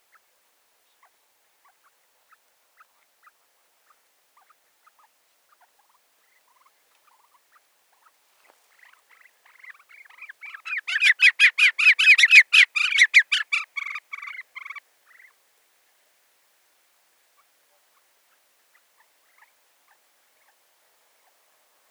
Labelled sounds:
Rufous-bellied Seedsnipe (Attagis gayi)
- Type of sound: call